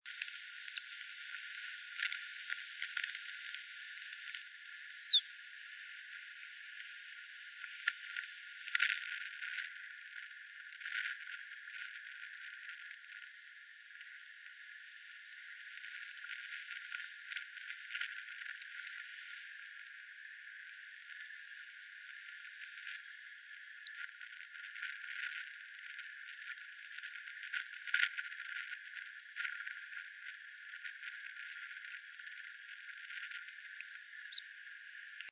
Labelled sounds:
Horned Lark (Eremophila alpestris)
- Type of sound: call
- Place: Improvement District No. 12, Division No. 15, Alberta, Canada
- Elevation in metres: 2400
- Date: 2017-07-11 13:00